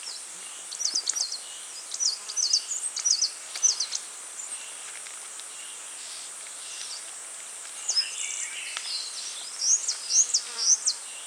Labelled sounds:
Fire-capped Tit (Cephalopyrus flammiceps)